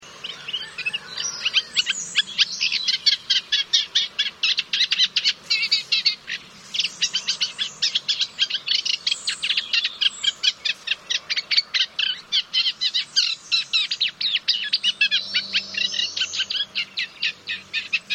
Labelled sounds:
African Reed Warbler (Acrocephalus baeticatus)
- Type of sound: song
- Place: El Baix Llobregat (near Esparreguera), Barcelona, Catalunya, Spain
- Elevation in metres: 80
- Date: 2016-05-16 07:43